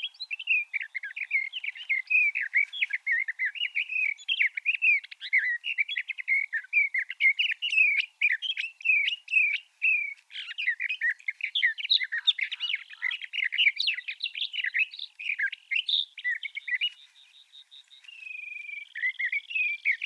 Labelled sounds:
Sage Thrasher (Oreoscoptes montanus)
- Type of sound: song